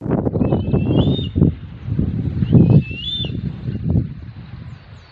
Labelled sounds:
African Harrier-Hawk (Polyboroides typus)
- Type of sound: call
- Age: juvenile
- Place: Arusha National Park, Arusha, Tanzania
- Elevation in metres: 1600
- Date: 2022-09-18 12:23
- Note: flying above